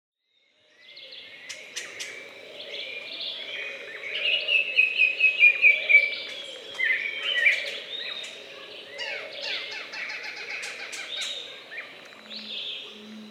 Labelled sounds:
Red-crowned Ant Tanager (Habia rubica)
- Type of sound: call, song
- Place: Parque Natural Augusto Rushi, São José dos Campos, SP, Brazil
- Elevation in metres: 750
- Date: 2016-09-11 07:00
- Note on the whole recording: Recorded in a fragment (640 hec.) of Atlantic Forest. In the background the voice of anuro Procerathrophys boiei